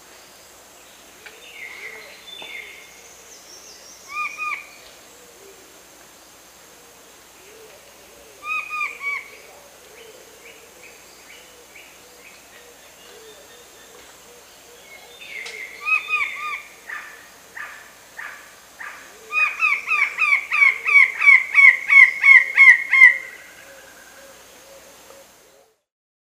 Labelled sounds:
King Bird-of-paradise (Cicinnurus regius)
- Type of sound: song